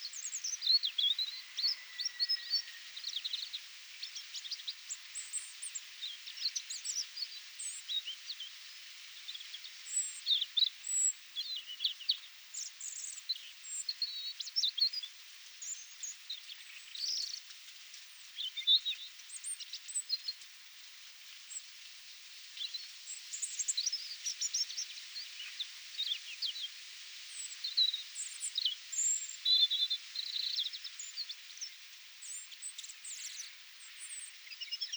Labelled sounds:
European Robin (Erithacus rubecula)